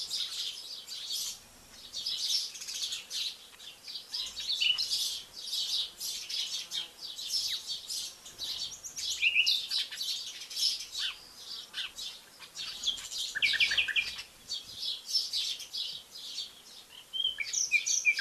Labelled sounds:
House Sparrow (Passer domesticus)